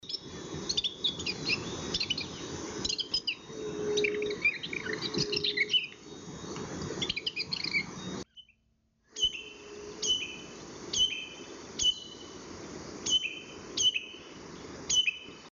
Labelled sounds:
Carolina Wren (Thryothorus ludovicianus)
- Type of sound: call, song
- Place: Monterrey, Nuevo León, Mexico
- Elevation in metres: 950
- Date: 2007-07-14 08:30